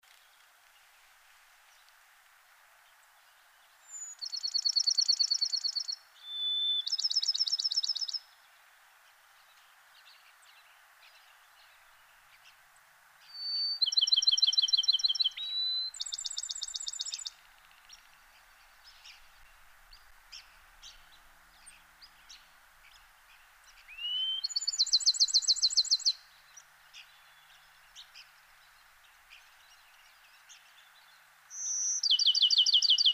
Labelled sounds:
Bachman's Sparrow (Peucaea aestivalis)
- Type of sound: song
- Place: White Oak (near Newport), Carteret County, North Carolina, United States
- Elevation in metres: 10
- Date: 2021-04-05 07:14